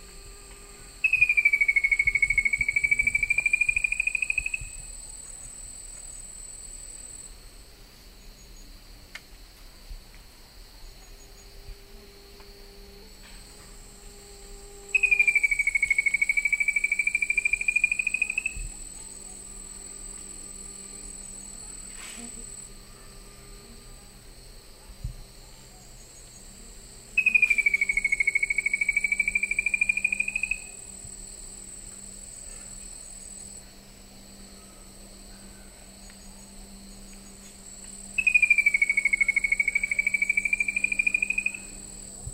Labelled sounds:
Rufous-capped Antthrush (Formicarius colma)
- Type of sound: song